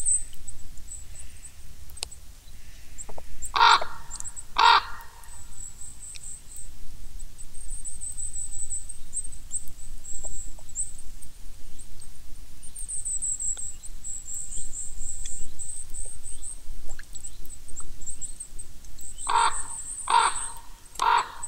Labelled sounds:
Northern Raven (Corvus corax)
- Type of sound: call